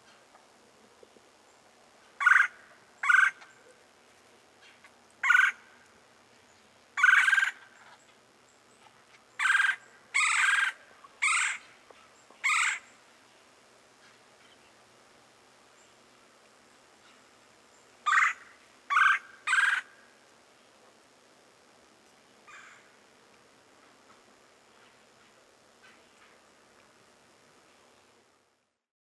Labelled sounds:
Red-bellied Woodpecker (Melanerpes carolinus)